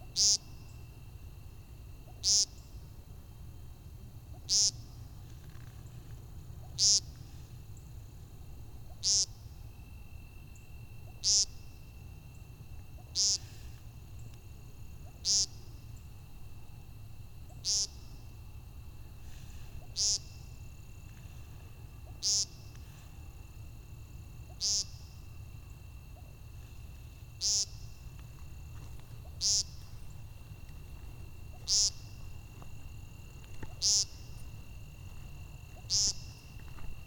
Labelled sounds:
American Woodcock (Scolopax minor)
- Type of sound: call